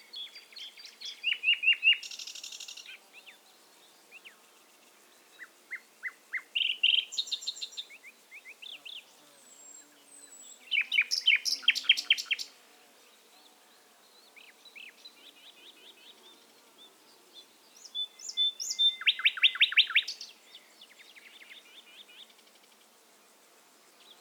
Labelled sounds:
Common Nightingale (Luscinia megarhynchos)
- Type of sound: song